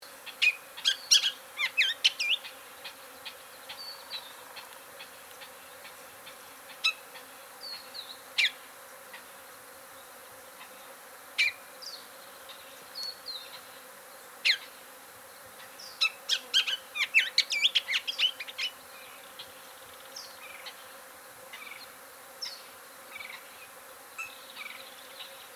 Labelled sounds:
Bullock's Oriole (Icterus bullockii)
- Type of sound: song
- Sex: male
- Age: adult
- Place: Winterhaven, Imperial County, California, United States
- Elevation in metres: 60
- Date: 2021-04-21 06:00
- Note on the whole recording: About 5m away in mesquite on edge of river